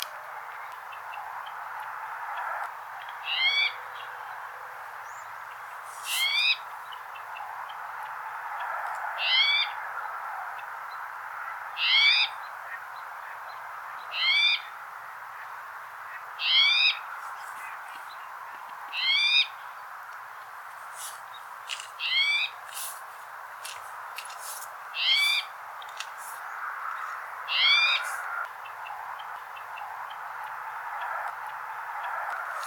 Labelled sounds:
Spotted Towhee (Pipilo maculatus)
- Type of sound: call
- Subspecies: oregonus
- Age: adult
- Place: Swan Lake, Victoria, Vancouver Island, BC, Canada
- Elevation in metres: 10
- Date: 2021-12-03 14:30
- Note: Calls from single individual moving in dense bushes about 1 meter above ground